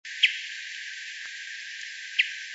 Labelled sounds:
Hepatic Tanager (Piranga hepatica)
- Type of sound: call
- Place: Hidden Valley Inn (grounds), Belize
- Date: 2000-03-20